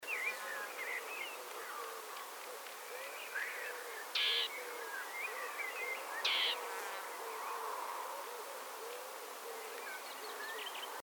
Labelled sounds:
Dartford Warbler (Curruca undata)
- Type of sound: call
- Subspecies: dartfordiensis
- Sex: male
- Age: adult
- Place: Kelling Heath, Norfolk, England, United Kingdom
- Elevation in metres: 80
- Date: 2021-06-09 20:09